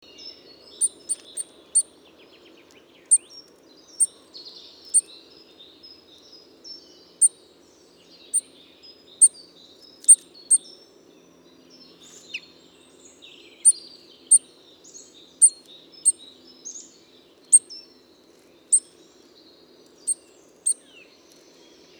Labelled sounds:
Eurasian Nuthatch (Sitta europaea)
- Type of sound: call
- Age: adult
- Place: Opoul-Périllos, Pyrénées-Orientales, Languedoc-Roussillon, France
- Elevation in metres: 300
- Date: 2020-03-05 11:00